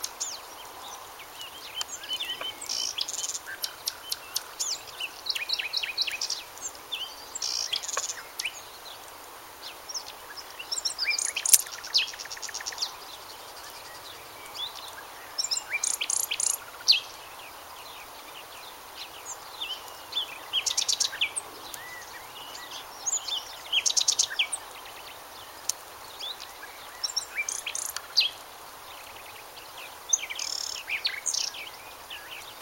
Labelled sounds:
Common Nightingale (Luscinia megarhynchos)